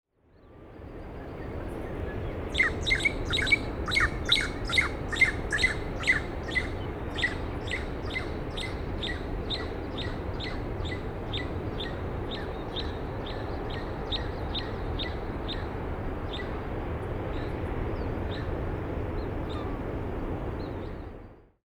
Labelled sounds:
Green Rosella (Platycercus caledonicus)
- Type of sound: call
- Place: Ansons Bay, Break O'Day Council, Tasmania, Australia
- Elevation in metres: 10
- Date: 2020-11-20 16:30